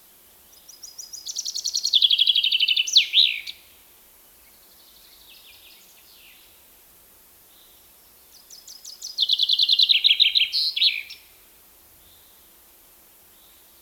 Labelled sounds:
Common Chaffinch (Fringilla coelebs)
- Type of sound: song